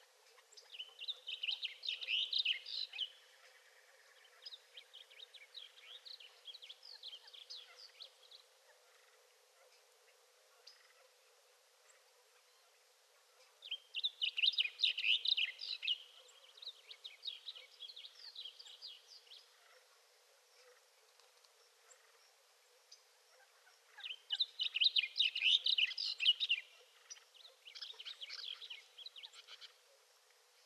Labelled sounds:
Blue Grosbeak (Passerina caerulea)
- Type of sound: song